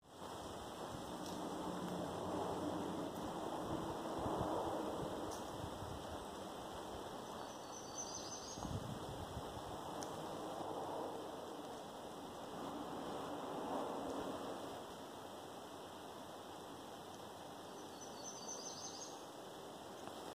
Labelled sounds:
Hermit Warbler (Setophaga occidentalis)
- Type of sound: song
- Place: Guerneville, Sonoma County, California, United States
- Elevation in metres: 110
- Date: 2018-04-26 16:00
- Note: Adult male seen singing from upper redwoods and doug-fir trees